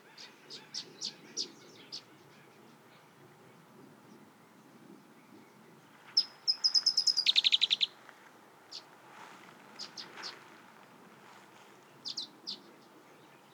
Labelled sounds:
California Towhee (Melozone crissalis)
- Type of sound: song